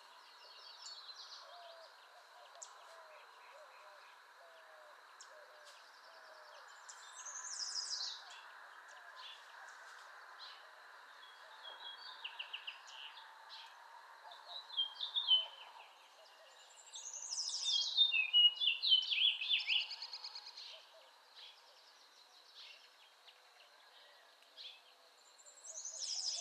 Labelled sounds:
House Finch (Haemorhous mexicanus)
- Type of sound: song